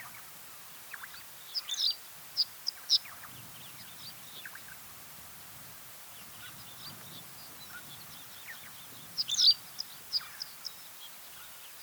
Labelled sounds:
Blyth's Pipit (Anthus godlewskii)
- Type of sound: song